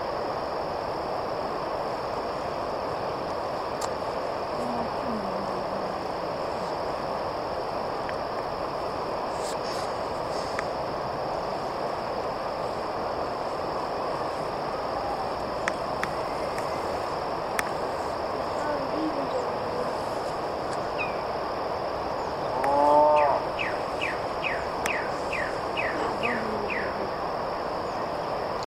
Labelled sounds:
Magnificent Bird-of-paradise (Diphyllodes magnificus)